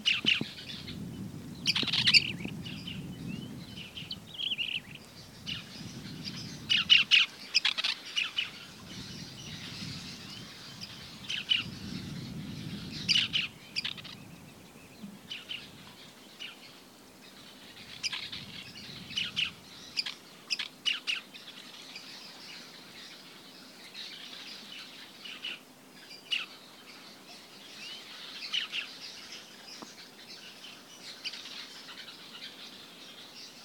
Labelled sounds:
South African Cliff Swallow (Petrochelidon spilodera)
- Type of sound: call